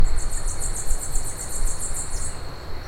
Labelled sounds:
Bananaquit (Coereba flaveola)
- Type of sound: song
- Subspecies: columbiana
- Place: Tocaima, Cundinamarca, Colombia
- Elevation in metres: 400
- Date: 2018-09-17 10:42